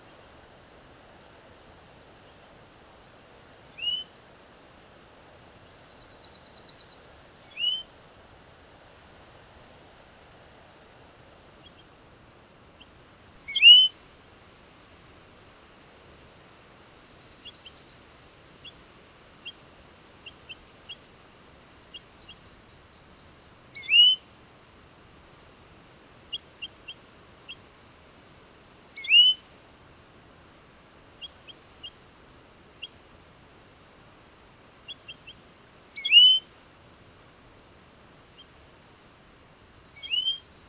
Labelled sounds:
Spectacled Finch (Callacanthis burtoni)
- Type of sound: call